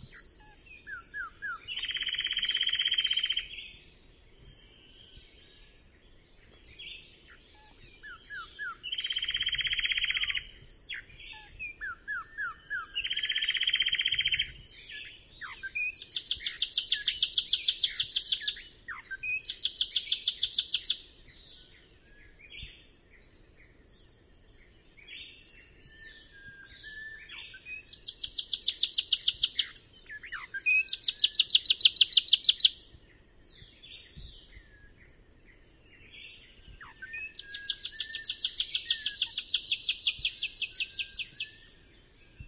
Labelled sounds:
Sepia-brown Wren (Cinnycerthia olivascens)
- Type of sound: song